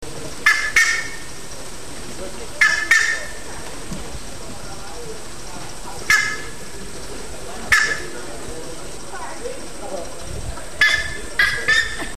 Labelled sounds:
Buff-necked Ibis (Theristicus caudatus)
- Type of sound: call
- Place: Pantanal do Miranda - MS, Brazil
- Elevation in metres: 100
- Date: 2010-05-17 12:21